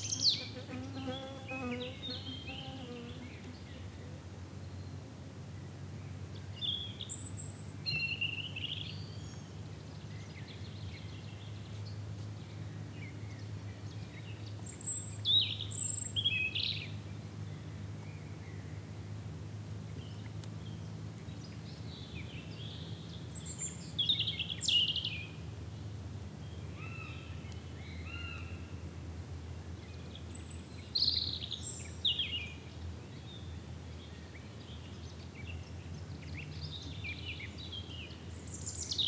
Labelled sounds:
European Robin (Erithacus rubecula)
- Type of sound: song